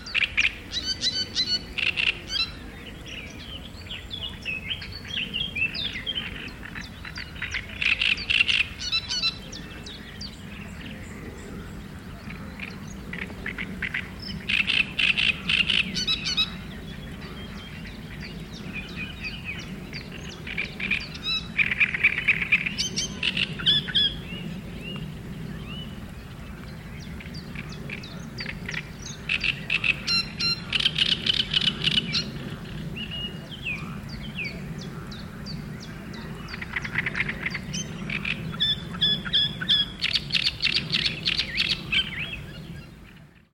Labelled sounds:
Great Reed Warbler (Acrocephalus arundinaceus)
- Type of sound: song